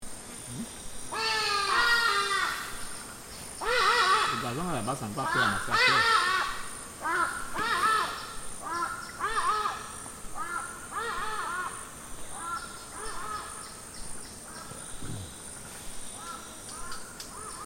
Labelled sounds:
Hadada Ibis (Bostrychia hagedash)
- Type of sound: flight call, song
- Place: Lobeke National park, trail to gran savana, second point of recording., Cameroon
- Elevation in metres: 460
- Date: 2019-03-14 10:00
- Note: Same males as XC489853, but 11 minutes later